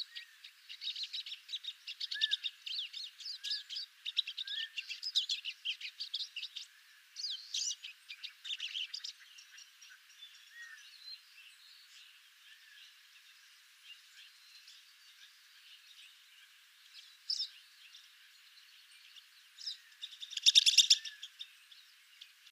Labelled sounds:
Pine Siskin (Spinus pinus)